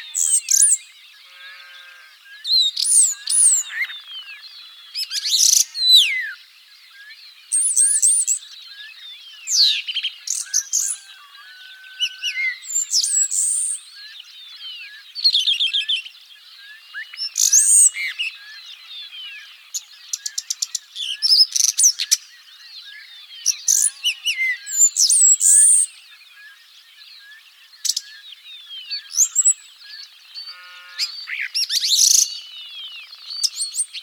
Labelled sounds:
Karoo Scrub Robin (Cercotrichas coryphoeus)
- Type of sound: song
- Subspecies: coryphoeus
- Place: Aloe Canyons area, Swellendam Local Municipality, Overberg District Municipality, Western Cape, South Africa
- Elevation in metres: 90
- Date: 2019-11-19 04:47